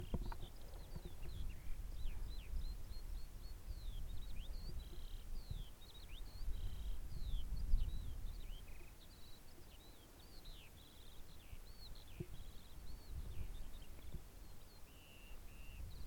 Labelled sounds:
Eurasian Skylark (Alauda arvensis)
- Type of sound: song
- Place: Bloodstone Hill, Isle of Rum, Scotland, United Kingdom
- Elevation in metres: 320
- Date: 2021-04-03 10:10